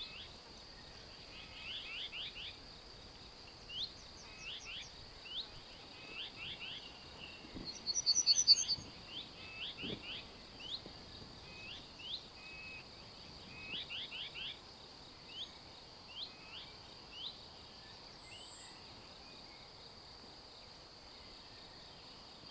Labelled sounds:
Common Whitethroat (Curruca communis)